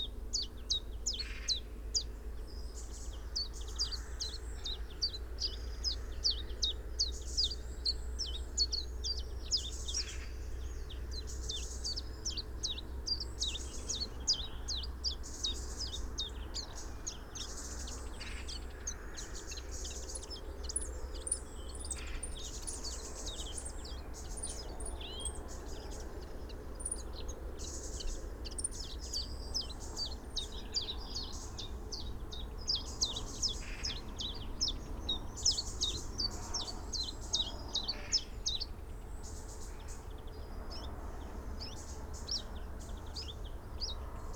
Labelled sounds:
Common Chiffchaff (Phylloscopus collybita)